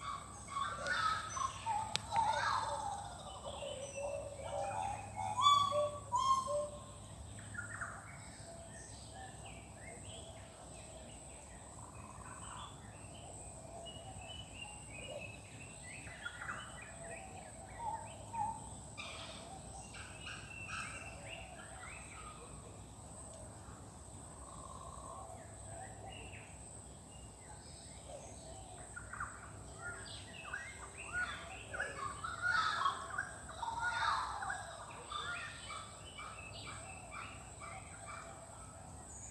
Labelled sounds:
Orange-footed Scrubfowl (Megapodius reinwardt)
- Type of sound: call